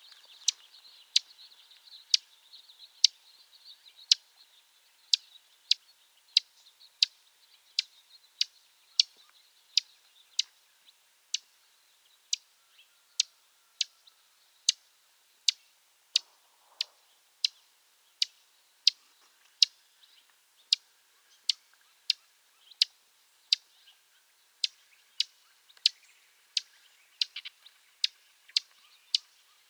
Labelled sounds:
Lincoln's Sparrow (Melospiza lincolnii)
- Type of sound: call
- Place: Leslie Canyon National Wildlife Refuge, Cochise County, Arizona, United States
- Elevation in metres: 1400
- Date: 2022-10-21 07:11